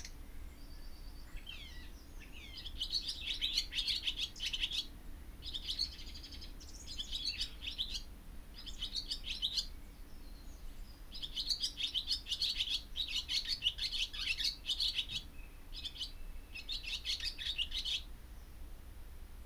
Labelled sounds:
Barn Swallow (Hirundo rustica)
- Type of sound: song